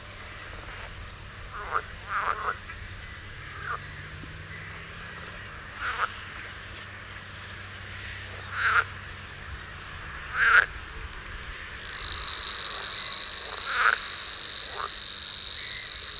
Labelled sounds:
Savi's Warbler (Locustella luscinioides)
- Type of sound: song